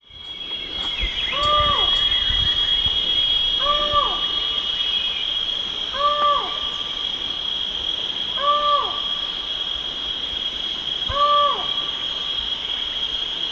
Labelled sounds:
Collared Forest Falcon (Micrastur semitorquatus)
- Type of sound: song
- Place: Los Tarrales, Suchitepéquez, Guatemala
- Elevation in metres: 750
- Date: 2023-03-29 18:08
- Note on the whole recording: Some filtering applied to mitigate lots of insect noise